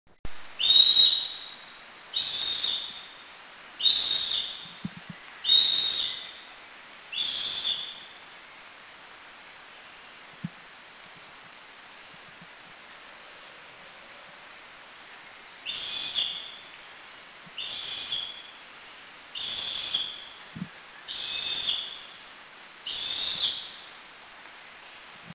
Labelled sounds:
Wallace's Hawk-Eagle (Nisaetus nanus)
- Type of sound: song
- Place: Trail to Krung Ching Waterfall, Khao Luang National Park, Thailand
- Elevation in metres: 300
- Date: 2009-12-28 14:00